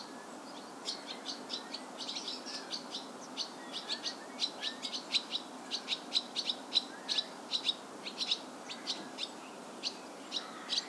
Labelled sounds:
Barn Swallow (Hirundo rustica)
- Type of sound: call, flight call, song
- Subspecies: rustica
- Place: Knott End-on-Sea, Fylde, Lancashire, England, United Kingdom
- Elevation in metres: 0
- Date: 2019-09-10 07:00